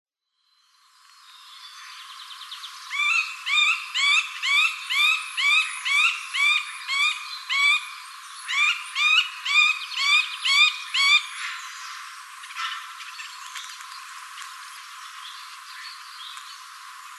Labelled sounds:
Middle Spotted Woodpecker (Dendrocoptes medius)
- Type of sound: song
- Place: Maartensdijk NL, Netherlands
- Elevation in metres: 5
- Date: 2010-03-29 12:48